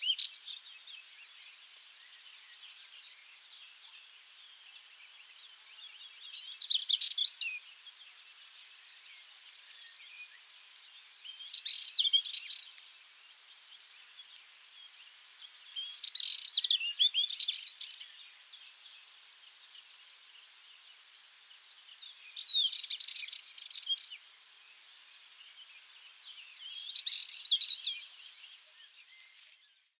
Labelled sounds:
Spectacled Warbler (Curruca conspicillata)
- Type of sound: song